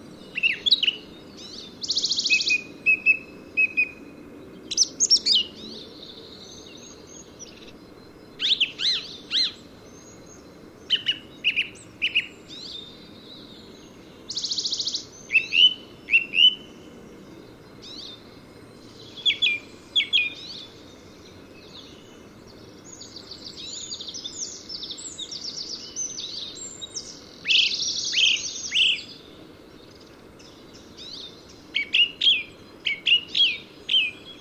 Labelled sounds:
Song Thrush (Turdus philomelos)
- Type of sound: song